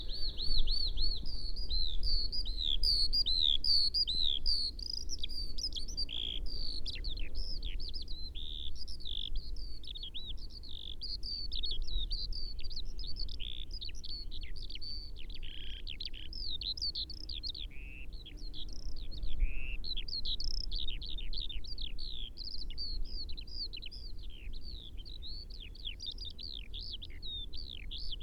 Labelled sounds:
Eurasian Skylark (Alauda arvensis)
- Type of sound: song
- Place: Ryedale District (near West Heslerton), North Yorkshire, England, United Kingdom
- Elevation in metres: 170
- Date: 2016-05-09 08:09